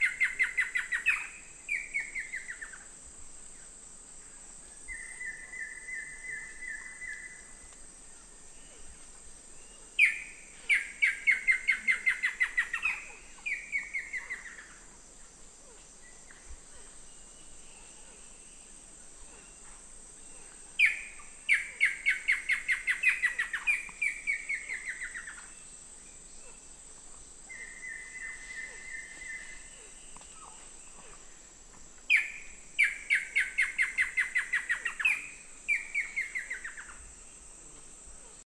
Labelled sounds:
White-lined Antbird (Myrmoborus lophotes)
- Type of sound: song